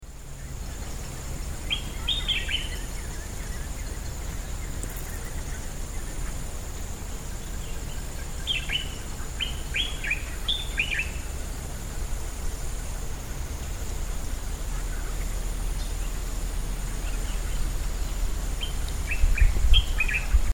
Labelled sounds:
Common Bulbul (Pycnonotus barbatus)
- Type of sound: song
- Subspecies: inornatus
- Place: Mount Barclay, Liberia
- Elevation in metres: 25
- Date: 2011-02-19 17:40